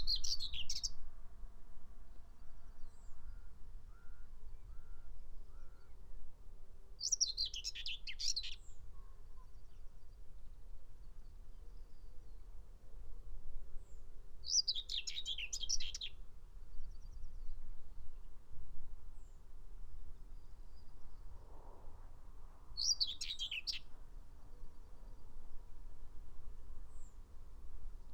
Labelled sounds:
Common Whitethroat (Curruca communis)
- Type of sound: song